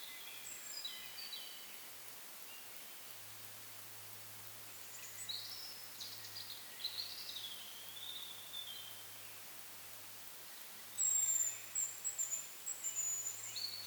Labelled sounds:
Hazel Grouse (Tetrastes bonasia)
- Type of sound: song